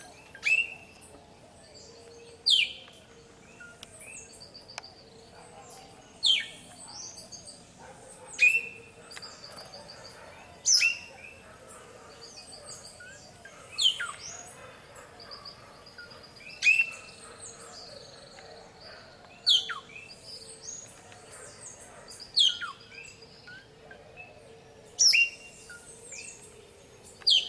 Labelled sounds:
Pearly-eyed Thrasher (Margarops fuscatus)
- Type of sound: song